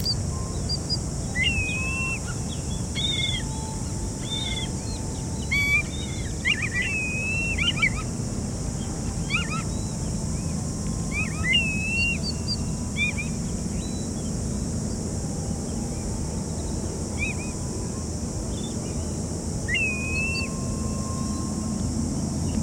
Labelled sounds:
Grey Plover (Pluvialis squatarola)
- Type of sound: call